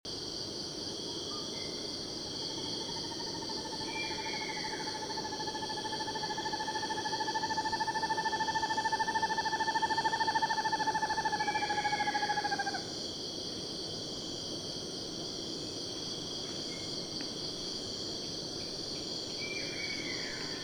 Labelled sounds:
Asian Barred Owlet (Glaucidium cuculoides)
- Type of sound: song
- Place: Cat Tien National Park, Cochinchina, Vietnam
- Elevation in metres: 70
- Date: 2013-01-03 05:19